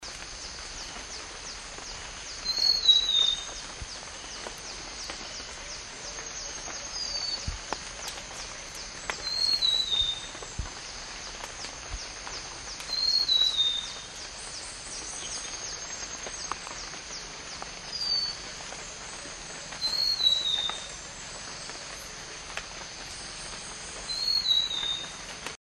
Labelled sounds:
Little Slaty Flycatcher (Ficedula basilanica)
- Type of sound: song
- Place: PICOP, Bislig, Mindanao, Philippines
- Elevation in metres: 170
- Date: 2007-02-26 09:30